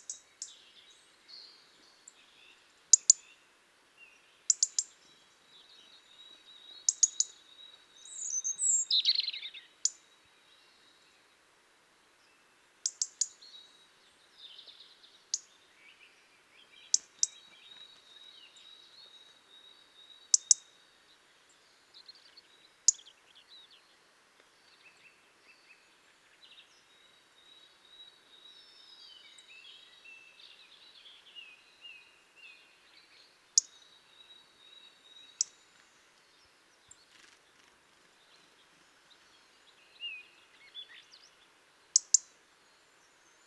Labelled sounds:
European Robin (Erithacus rubecula)